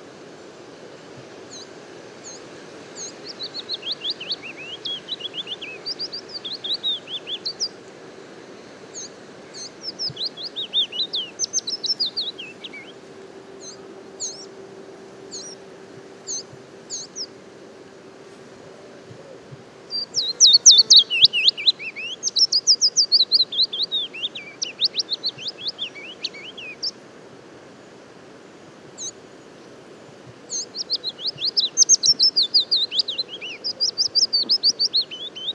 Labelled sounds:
Willow Warbler (Phylloscopus trochilus)